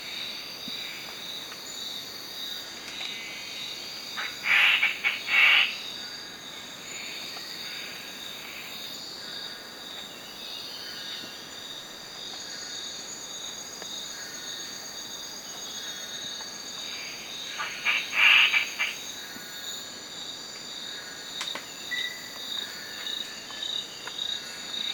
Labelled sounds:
Fluffy-backed Tit-Babbler (Macronus ptilosus)
- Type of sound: call